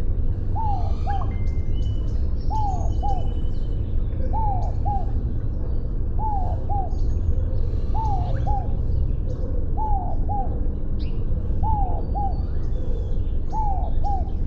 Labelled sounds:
Inca Dove (Columbina inca)
- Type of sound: song